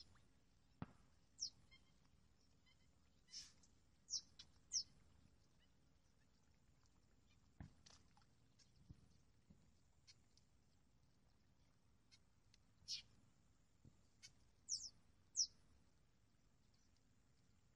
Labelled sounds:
Black-headed Weaver (Ploceus melanocephalus)